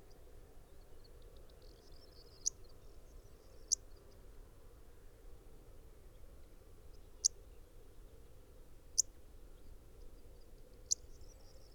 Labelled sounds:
Corn Bunting (Emberiza calandra)